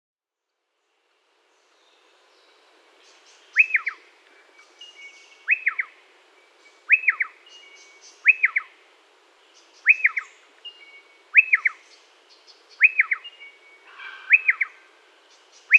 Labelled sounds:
Striated Pardalote (Pardalotus striatus)
- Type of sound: song
- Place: Mummel Gulf National Park, New South Wales, Australia
- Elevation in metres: 1200
- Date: 2020-06-25 08:00